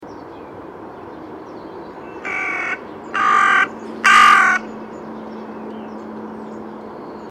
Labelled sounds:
Carrion Crow (Corvus corone)
- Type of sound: song
- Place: Thurrock (near Chafford Hundred), Essex, England, United Kingdom
- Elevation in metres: 30
- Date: 2018-03-15 07:30